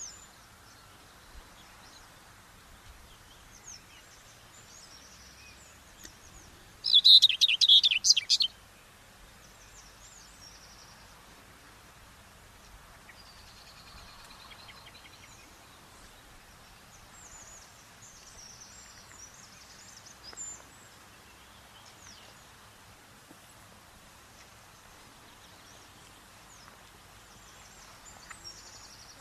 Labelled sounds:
Common Whitethroat (Curruca communis)
- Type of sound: song